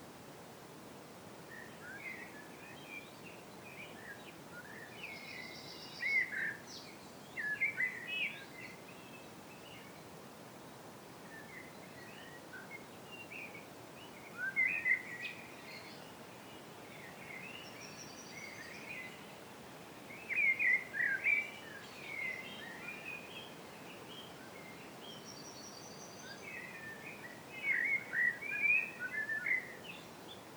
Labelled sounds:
Common Blackbird (Turdus merula)
- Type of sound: song